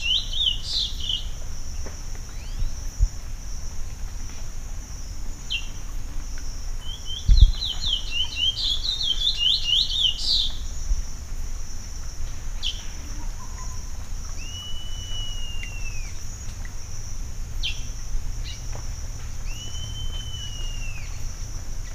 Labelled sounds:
Chestnut-bellied Seed Finch (Sporophila angolensis)